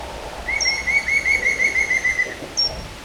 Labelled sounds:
Iberian Green Woodpecker (Picus sharpei)
- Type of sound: song
- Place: Ribeira da Assêca - Ponte São Domingos, Tavira, Faro, Portugal
- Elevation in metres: 10
- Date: 2021-04-16 12:10